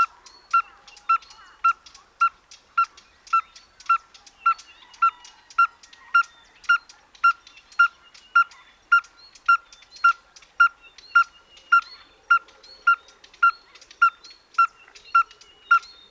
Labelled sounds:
Red-fronted Tinkerbird (Pogoniulus pusillus)
- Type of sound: song